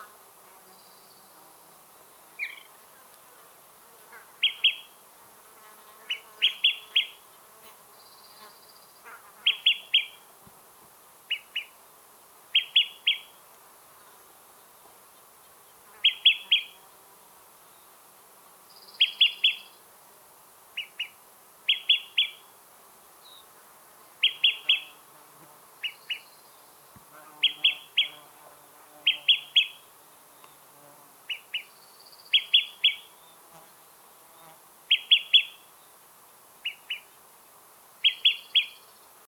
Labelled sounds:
Olive-sided Flycatcher (Contopus cooperi)
- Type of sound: call